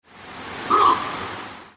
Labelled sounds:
Eurasian Bittern (Botaurus stellaris)
- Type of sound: flight call
- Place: Norrtälje, Stockholms län, Sweden
- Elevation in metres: 40
- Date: 2016-10-04 01:49